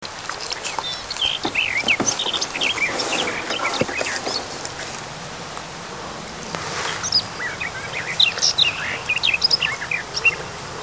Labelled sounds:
Barred Warbler (Curruca nisoria)
- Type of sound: song
- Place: Międzyodrze, Gryfino, West Pomerania, Poland
- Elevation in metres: 0
- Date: 2014-07-06 12:00